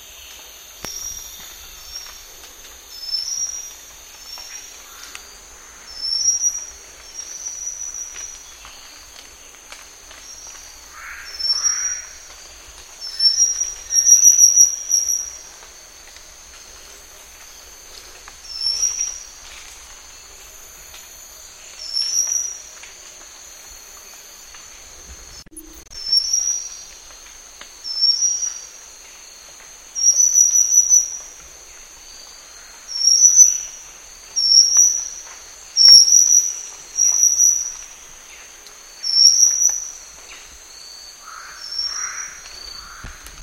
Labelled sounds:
Chestnut-naped Forktail (Enicurus ruficapillus)